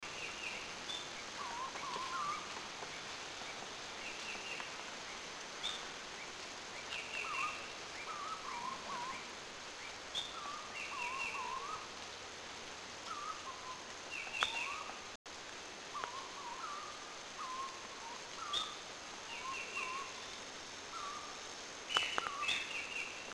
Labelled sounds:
Purple-throated Fruitcrow (Querula purpurata)
- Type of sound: song
- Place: Pipeline Road, Colon, Panama
- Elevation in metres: 50
- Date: 2012-05-05